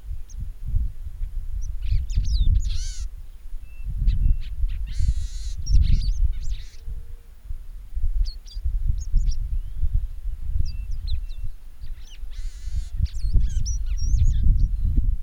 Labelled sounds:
Red-breasted Blackbird (Leistes militaris)
- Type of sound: song